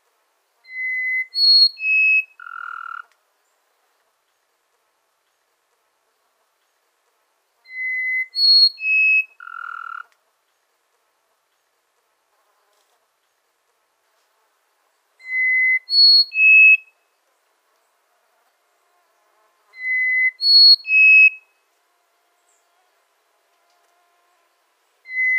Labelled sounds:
Chestnut-breasted Wren (Cyphorhinus thoracicus)
- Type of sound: song